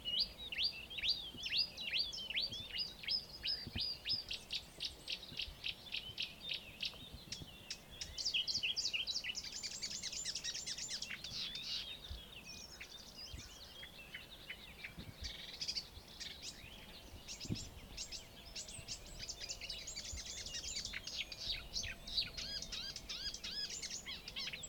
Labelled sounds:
Marsh Warbler (Acrocephalus palustris)
- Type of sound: song
- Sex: male
- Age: adult
- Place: Arrondissement d'Amiens (near Daours), Somme, Hauts-de-France, France
- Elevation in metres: 30
- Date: 2022-05-30 09:21